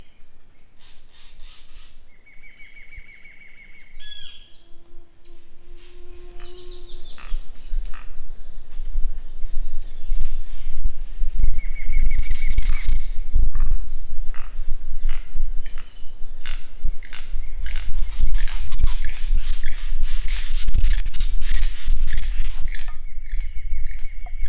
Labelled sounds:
Keel-billed Toucan (Ramphastos sulfuratus)
- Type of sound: song
- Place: Santa Fé, Provincia de Veraguas, Panama
- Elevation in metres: 600
- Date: 2019-02-22 08:13
- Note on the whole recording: The entire song series from a pair of Keel-billed Toucans